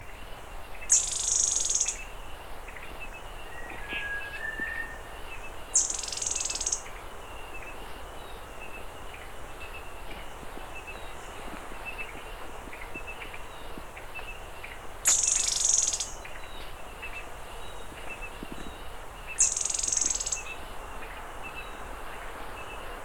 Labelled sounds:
Cinnamon Flycatcher (Pyrrhomyias cinnamomeus)
- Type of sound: song
- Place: Matamula area, Tachira 1600 -, Venezuela
- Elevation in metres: 1800
- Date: 1996-12-27 08:00